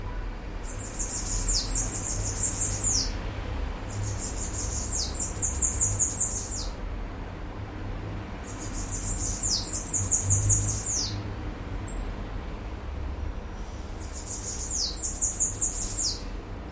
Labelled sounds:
Bananaquit (Coereba flaveola)
- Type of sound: song
- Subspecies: chloropyga
- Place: Botafogo, Rio de Janeiro, Brazil
- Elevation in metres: 20
- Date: 2017-06-25 08:00